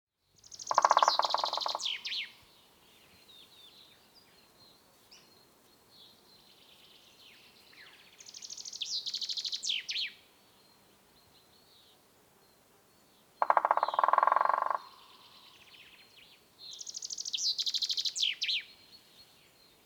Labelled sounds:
Great Spotted Woodpecker (Dendrocopos major)
- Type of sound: drumming
- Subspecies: poelzami
- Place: Darkesh, Maneh Va Samalqan, North Khorasan Province, Iran
- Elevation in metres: 1700
- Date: 2022-04-29 15:05